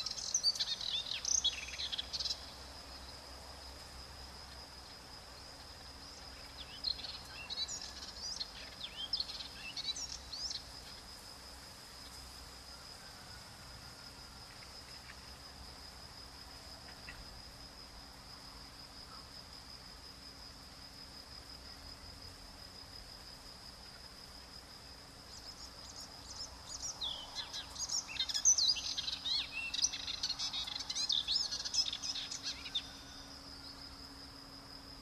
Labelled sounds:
Melodious Warbler (Hippolais polyglotta)
- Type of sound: song